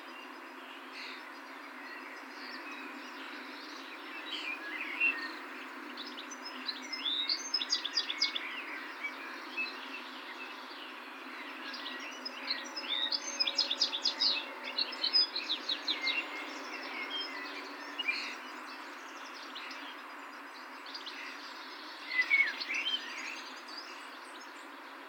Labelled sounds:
European Goldfinch (Carduelis carduelis)